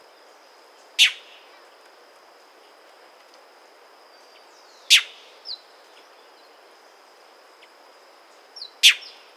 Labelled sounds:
Tropical Mockingbird (Mimus gilvus)
- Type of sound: alarm call
- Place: Ukuku Rural Lodge, Juntas, Ibague, Tolima, Colombia @ (4.5585, -75.3275), Colombia
- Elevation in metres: 1900
- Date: 2020-07-15 17:00